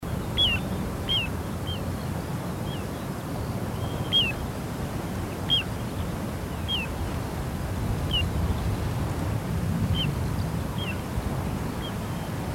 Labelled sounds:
Little Ringed Plover (Charadrius dubius)
- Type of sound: song
- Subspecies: curonicus
- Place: Vig, Denmark
- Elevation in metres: 0
- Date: 2018-06-15 09:00